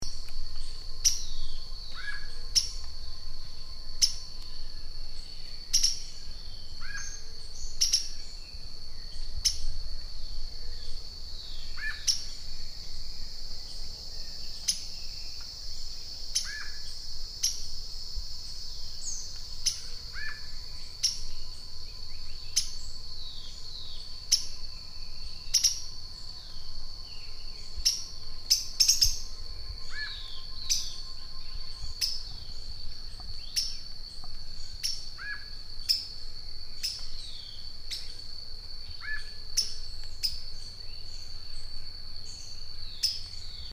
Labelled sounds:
Rufous-breasted Leaftosser (Sclerurus scansor)
- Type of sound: call
- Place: Braço do Trombudo, Santa Catarina, Brazil
- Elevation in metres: 460
- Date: 2014-01-16 7:00